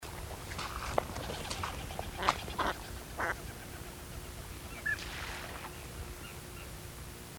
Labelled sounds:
Yellow-billed Pintail (Anas georgica)
- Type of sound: flight call
- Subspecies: spinicauda
- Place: Jujuy: Laguna Runtuyoc, Argentina
- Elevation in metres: 3500
- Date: 2009-03-22 11:10
- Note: Tape ref. B 667